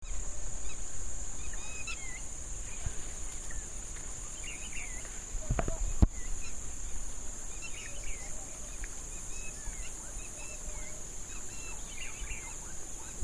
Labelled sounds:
Grey-headed Lapwing (Vanellus cinereus)
- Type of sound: call
- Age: adult
- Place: Wakema (near Shwelaung), Myaungmya, Ayeyarwady, Myanmar
- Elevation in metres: 0
- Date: 2023-01-22 16:30